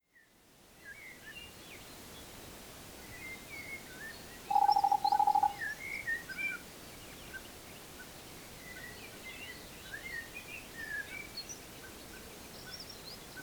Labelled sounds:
Northern Raven (Corvus corax)
- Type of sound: call, drumming, imitation
- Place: Sobrarbe (near Puértolas), Huesca, Aragón, Spain
- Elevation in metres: 1400
- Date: 2021-05-20 06:30
- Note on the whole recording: Noise-reduction -10db Normalized -6db